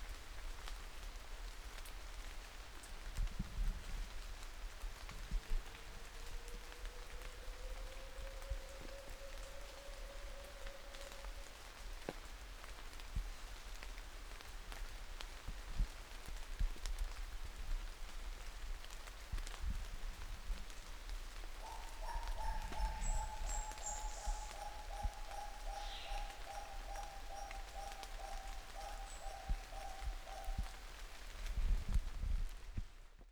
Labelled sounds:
Black-throated Huet-huet (Pteroptochos tarnii)